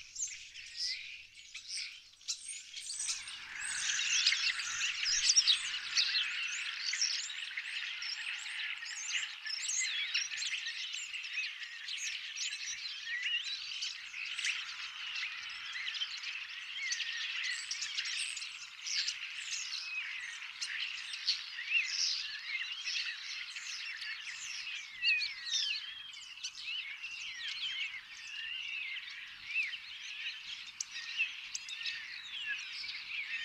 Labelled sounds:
Common Starling (Sturnus vulgaris)